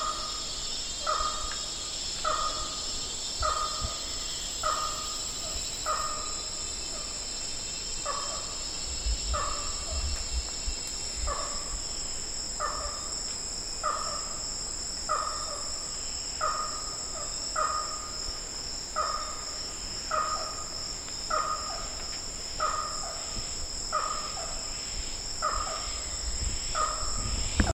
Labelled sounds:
Cryptic Forest Falcon (Micrastur mintoni)
- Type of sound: song